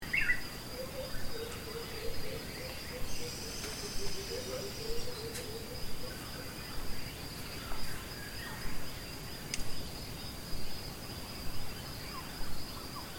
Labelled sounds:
Blue-headed Coucal (Centropus monachus)
- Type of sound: song
- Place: Mbam et Djerem National Park, island near second camp, riparian vegetation., Cameroon
- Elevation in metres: 750
- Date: 2019-03-06 07:00
- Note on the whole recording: I heard two males singing on riparian vegetation, Sanaga river on the island. Recording distance was 15 meters. I consider that is this species because C.senegalensis song is faster and has more intonation at the edne, but I hear commnets anyway